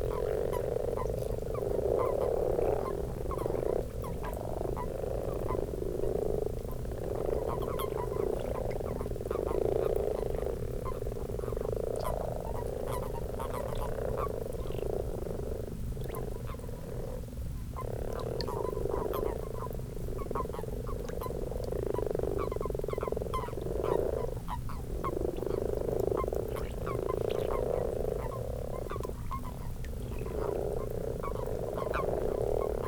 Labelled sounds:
Common Frog (Rana temporaria)
- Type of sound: advertisement call